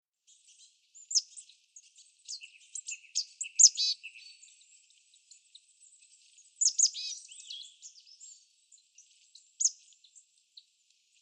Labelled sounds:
Marsh Tit (Poecile palustris)
- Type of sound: call
- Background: (Achtergrond: Zanglijster)
- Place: Waharday, Luxembourg, Belgium
- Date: 2007-03-16 15:05